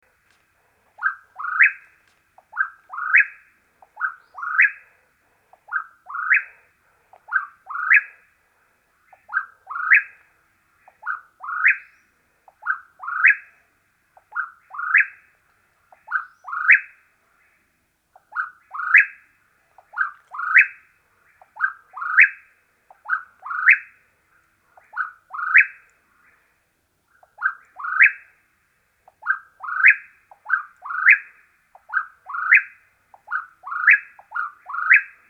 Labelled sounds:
Mexican Whip-poor-will (Antrostomus arizonae)
- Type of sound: song
- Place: Cerro Lucero, San Luis Potosí, Mexico
- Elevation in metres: 2100
- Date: 2016-06-07 04:35